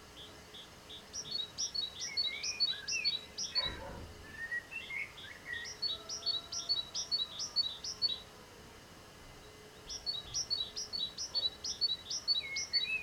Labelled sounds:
Great Tit (Parus major)
- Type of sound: song